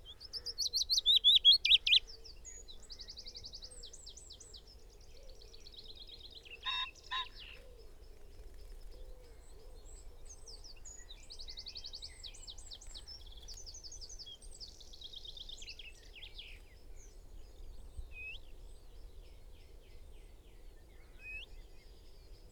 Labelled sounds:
Willow Warbler (Phylloscopus trochilus)